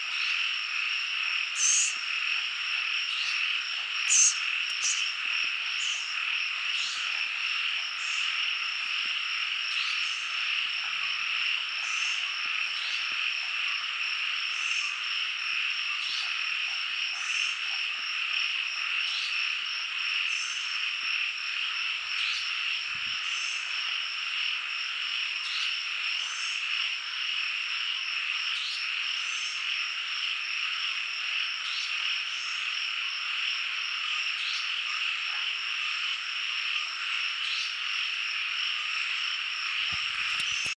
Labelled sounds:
Collared Scops Owl (Otus lettia)